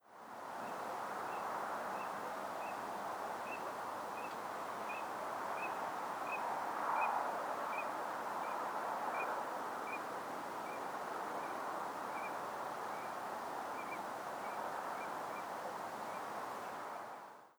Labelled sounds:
Eurasian Teal (Anas crecca)
- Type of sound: nocturnal flight call
- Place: Tartu, Tartu City, Tartu maakond, Estonia
- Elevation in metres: 70
- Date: 2020-04-08 23:30